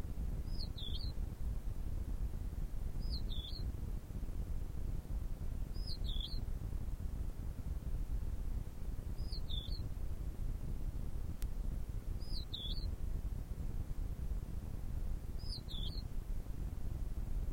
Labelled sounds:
Rufous-naped Lark (Mirafra africana)
- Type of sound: song